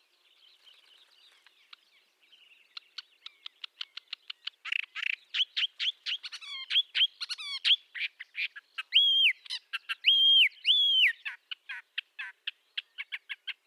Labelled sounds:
Thick-billed Warbler (Arundinax aedon)
- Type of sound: song